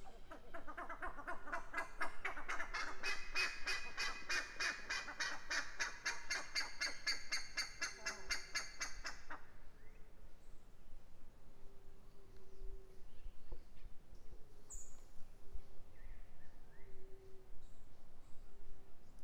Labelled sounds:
Buff-necked Ibis (Theristicus caudatus)
- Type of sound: couple in copulation